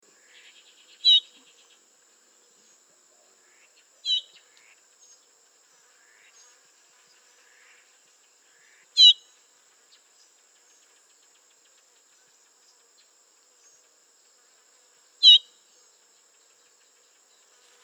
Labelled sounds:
Hooded Oriole (Icterus cucullatus)
- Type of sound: call, phrases
- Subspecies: nelsoni
- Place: Leslie Canyon National Wildlife Refuge, Cochise County, Arizona, United States
- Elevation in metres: 1400
- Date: 2022-08-23 06:50